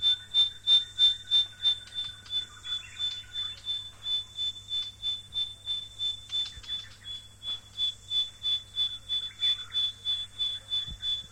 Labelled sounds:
Red-cheeked Wattle-eye (Platysteira blissetti)
- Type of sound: song